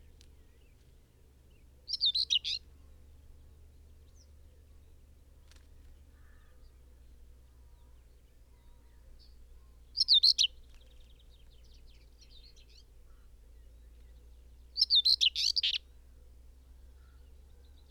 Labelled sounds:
Common Whitethroat (Curruca communis)
- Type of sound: song